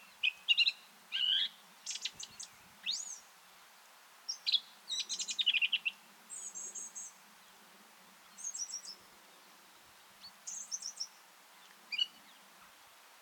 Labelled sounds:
Song Thrush (Turdus philomelos)
- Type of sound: song